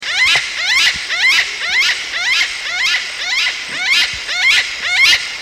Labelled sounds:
Eclectus Parrot (Eclectus roratus)
- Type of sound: call
- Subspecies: vosmaeri
- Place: Kali Batu Putih, Halmahera, Indonesia
- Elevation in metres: 90
- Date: 1989-07-15 07:00